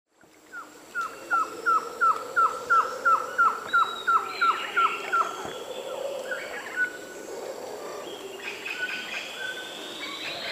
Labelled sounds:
Green-backed Trogon (Trogon viridis)
- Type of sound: song
- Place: El Rio Morichal Largo, Venezuela
- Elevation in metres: 100
- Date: 2007-04-29 07:00
- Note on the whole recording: Several individuals present